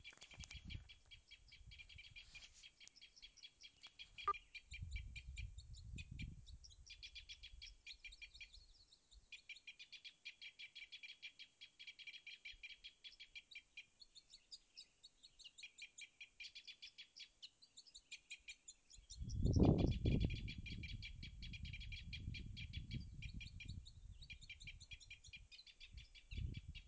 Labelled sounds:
Red Crossbill (Loxia curvirostra)
- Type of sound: call
- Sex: male
- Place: Diamondfield Jack Campground, South Hills, Sawtooth National Forest, Cassia County, Idaho, United States
- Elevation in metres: 2100
- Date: 2016-06-01 09:30